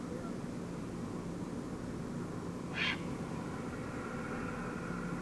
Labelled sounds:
Grey Heron (Ardea cinerea)
- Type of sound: nocturnal flight call
- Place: Moeskroen, Henegouwen, Waals Gewest, Belgium
- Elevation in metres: 30
- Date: 2020-04-11 00:26